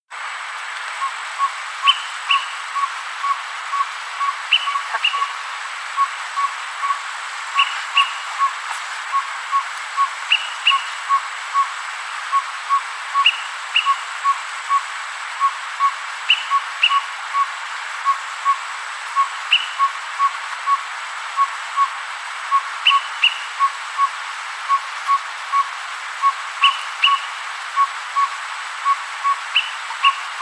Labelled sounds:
Greater Pewee (Contopus pertinax)
- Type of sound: call, song
- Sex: male
- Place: Carretera 16--KM 286, Yécora, Sonora, Mexico
- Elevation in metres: 1700
- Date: 2015-11-14 16:00
- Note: Same recording as Mountain Pygmy-Owl XC292157. Same individual as XC292144. Amplification, low and high pass filters used in Audacity